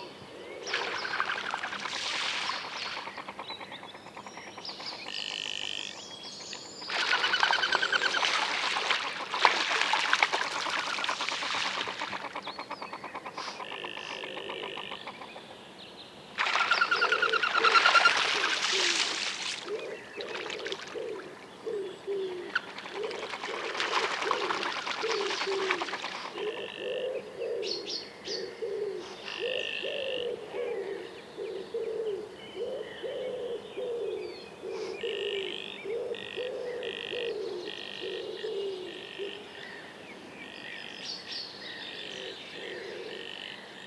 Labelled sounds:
Common Goldeneye (Bucephala clangula)
- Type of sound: call